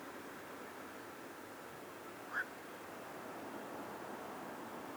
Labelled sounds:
Black-crowned Night Heron (Nycticorax nycticorax)
- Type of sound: nocturnal flight call
- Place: Solsonès (near Solsona), Lleida, Catalunya, Spain
- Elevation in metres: 700
- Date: 2020-11-17 22:30